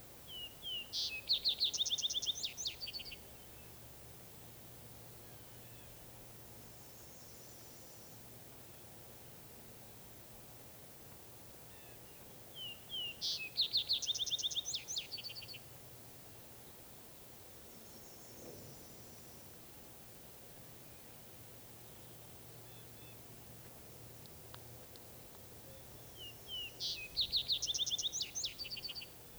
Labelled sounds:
Vesper Sparrow (Pooecetes gramineus)
- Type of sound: song
- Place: Grayling Township (near Grayling), Crawford County, Michigan, United States
- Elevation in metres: 380
- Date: 2023-05-19 07:00